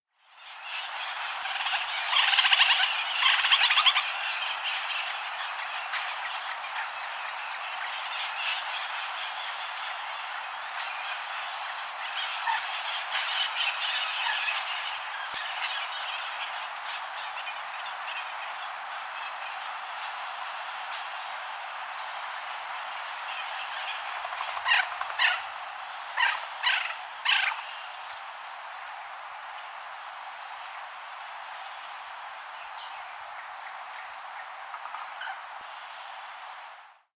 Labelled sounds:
Crimson-crested Woodpecker (Campephilus melanoleucos)
- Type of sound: call
- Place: Villa Rica Coffee plantations, Pasco, Peru
- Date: 2008-08-02 09:00
- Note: ID certainty 100%. (Archiv. tape 536 side A track 5 seq. A)